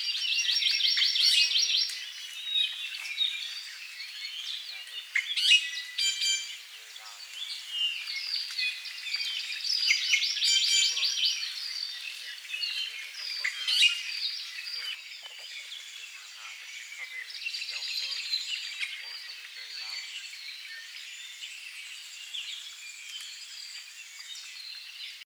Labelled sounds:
Hawaii Creeper (Loxops mana)
- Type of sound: song